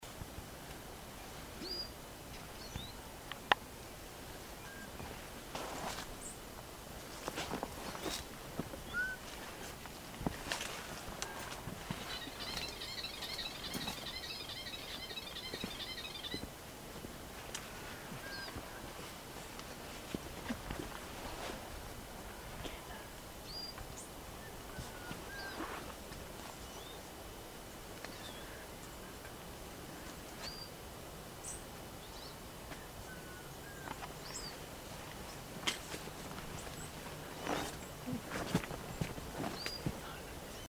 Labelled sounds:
Andean Siskin (Spinus spinescens)
- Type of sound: song
- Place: Aurora Alta_Bogota, Colombia
- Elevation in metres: 2600
- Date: 2011-12-18 08:00